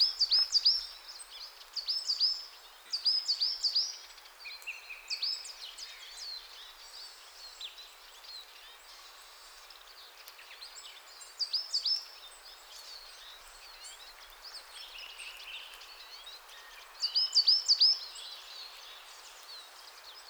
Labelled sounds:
Coal Tit (Periparus ater)
- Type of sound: song